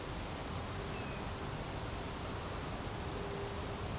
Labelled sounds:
European Golden Plover (Pluvialis apricaria)
- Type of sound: nocturnal flight call
- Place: Leno, Provincia di Brescia, Lombardia, Italy
- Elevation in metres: 70
- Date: 2021-12-03 22:30
- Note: 10:30 pm